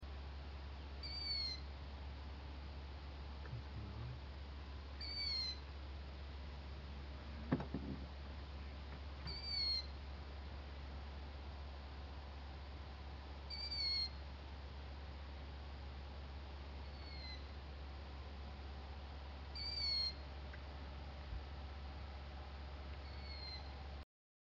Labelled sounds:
Long-eared Owl (Asio otus)
- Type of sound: begging call
- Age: juvenile
- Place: Lansargues, Hérault, Occitanie, France
- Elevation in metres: 0
- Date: 2020-06-10 21:59